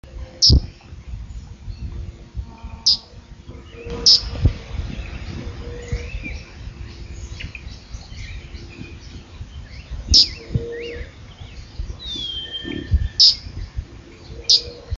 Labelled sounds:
Tumbes Hummingbird (Thaumasius baeri)
- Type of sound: flight call
- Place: Quebrada Frejolillo - Piura, Peru
- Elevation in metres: 600
- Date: 2007-01-12 9:00
- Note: while sucking nectar